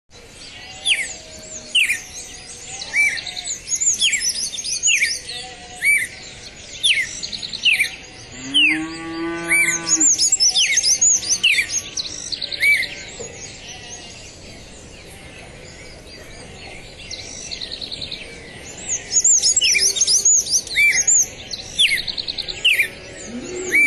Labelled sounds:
Red-crested Cardinal (Paroaria coronata)
- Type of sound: song
- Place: Alrededores Paso Centurión, Cerro Largo, Uruguay
- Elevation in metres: 70
- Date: 2015-10-31 06:00